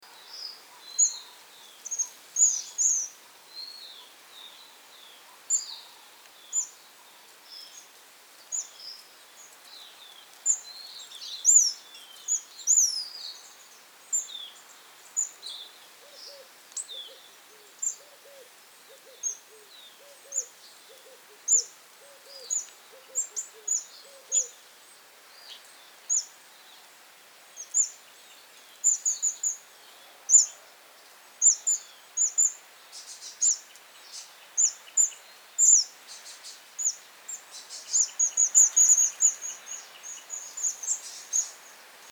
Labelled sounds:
Swee Waxbill (Coccopygia melanotis)
- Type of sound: call
- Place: Harold Porter Botanical garden, Betty's Bay, Western Cape, South Africa
- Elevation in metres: 40
- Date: 2019-11-20 10:19